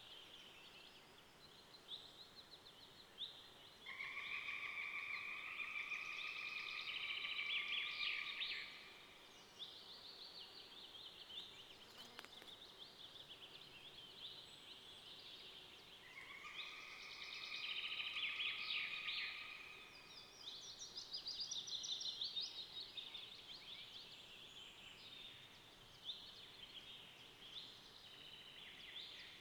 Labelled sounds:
Northern Goshawk (Accipiter gentilis)
- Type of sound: call